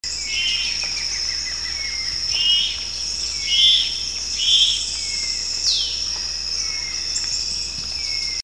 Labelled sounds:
Zimmer's Flatbill (Tolmomyias assimilis)
- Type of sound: song
- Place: Bakhuys mountains, Suriname
- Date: 2006-05-14
- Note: The harsher calls